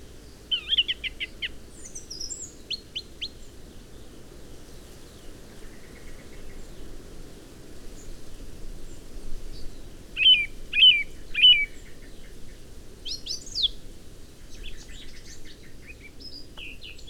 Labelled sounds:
Song Thrush (Turdus philomelos)
- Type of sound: song